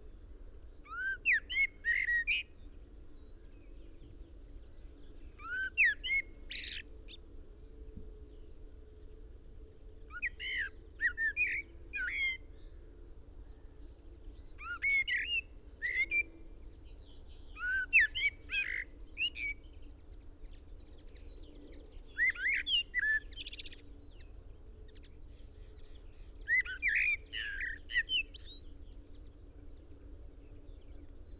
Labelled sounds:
Common Blackbird (Turdus merula)
- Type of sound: song